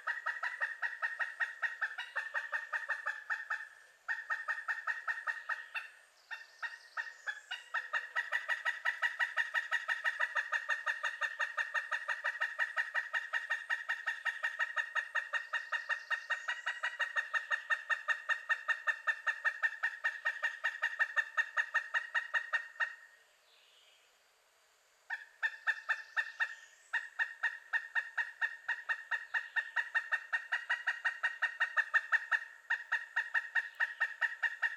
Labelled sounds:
Pileated Woodpecker (Dryocopus pileatus)
- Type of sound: call